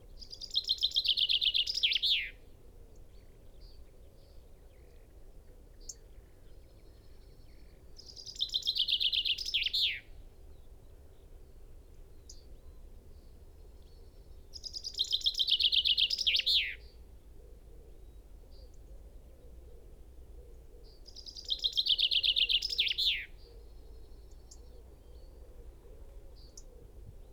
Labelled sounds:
Common Chaffinch (Fringilla coelebs)
- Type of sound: song